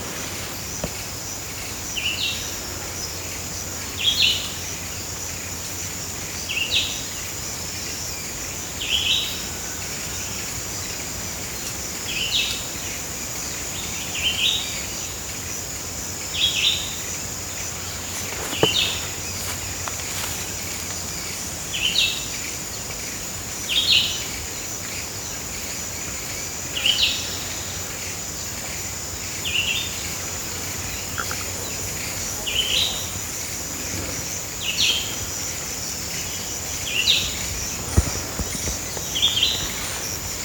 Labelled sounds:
Chivi Vireo (Vireo chivi)
- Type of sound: song
- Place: Floresta Nacional do Tapajós, Bacia 165, Santarem, Para, Brazil
- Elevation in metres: 110
- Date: 2018-11-03 12:08